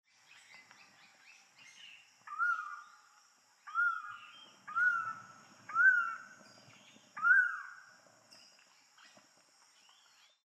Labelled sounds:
Screaming Piha (Lipaugus vociferans)
- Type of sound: call
- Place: ARCC, Madre de Dios, Peru
- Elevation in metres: 240
- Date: 2013-03-01 08:38